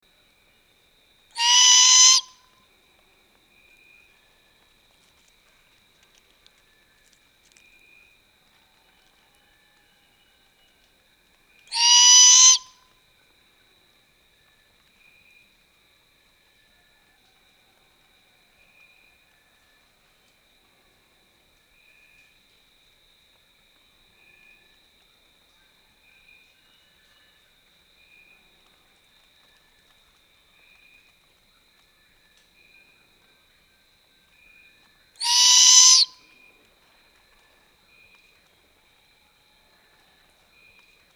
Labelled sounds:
Cinereous Owl (Strix sartorii)
- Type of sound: call
- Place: Reserva Ecológica Sierra de San Juan--La Noria, Nayarit, Mexico
- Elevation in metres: 1600
- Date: 2015-06-05 05:40